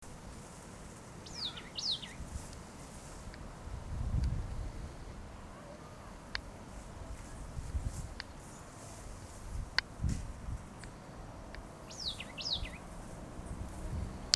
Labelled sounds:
Jamaican Vireo (Vireo modestus)
- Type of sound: song
- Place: Green Castle Estate, Robins Bay, Saint Mary Parish, Jamaica
- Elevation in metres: 20
- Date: 2015-01-12 15:00
- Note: This bird was singing spontaneously from mid canopy of small trees in secondary forest